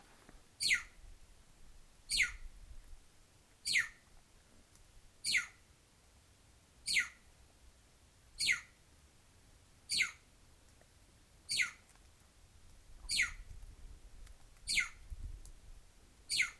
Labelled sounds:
Tawny Antpitta (Grallaria quitensis)
- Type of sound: call
- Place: Reserva Yanacocha, Volcan Pichincha, Pichincha, Ecuador
- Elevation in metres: 3530
- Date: 2011-03-18 9:44
- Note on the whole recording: After playback. Distance to mic. 5m. Same individual as 0941 recording